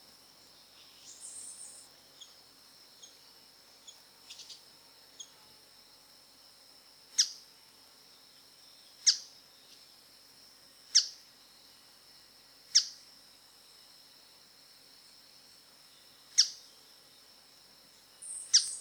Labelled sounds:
Black-and-cinnamon Fantail (Rhipidura nigrocinnamomea)
- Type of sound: call